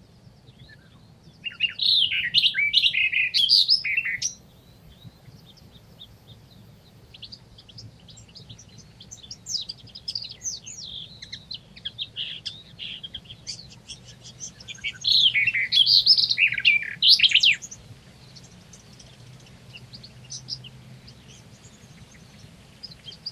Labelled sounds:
Barred Warbler (Curruca nisoria)
- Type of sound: song